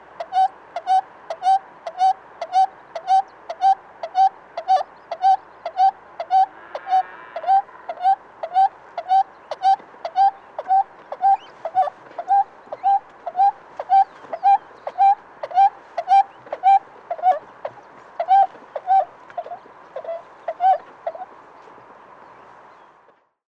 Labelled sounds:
Grey-breasted Seedsnipe (Thinocorus orbignyianus)
- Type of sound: song